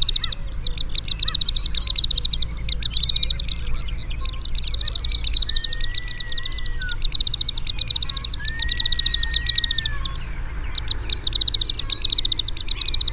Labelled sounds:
Common Sandpiper (Actitis hypoleucos)